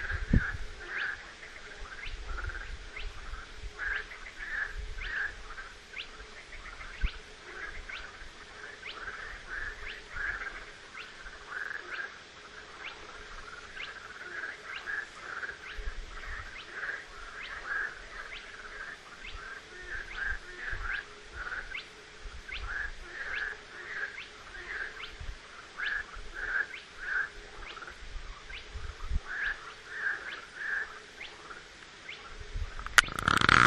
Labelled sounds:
Spotted Crake (Porzana porzana)
- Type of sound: song